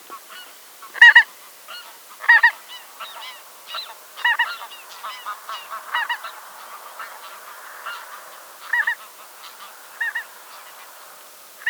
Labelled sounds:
Greater White-fronted Goose (Anser albifrons)
- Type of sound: flight call